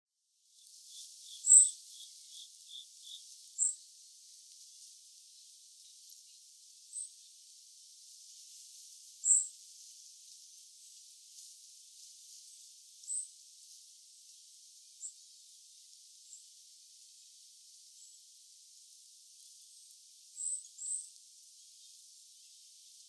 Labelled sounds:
Grey-backed Thrush (Turdus hortulorum)
- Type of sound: call
- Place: Jiuke Lvzhou Park, Shanghai, China
- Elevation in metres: 0
- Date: 2020-10-06 13:30